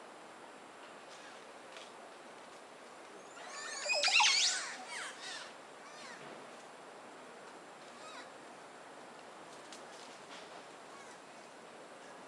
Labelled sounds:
Montezuma Oropendola (Psarocolius montezuma)
- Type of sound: call
- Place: Colorado (near Roxana), Pococí, Limón Province, Costa Rica
- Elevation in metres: 10
- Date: 2023-12-30 06:30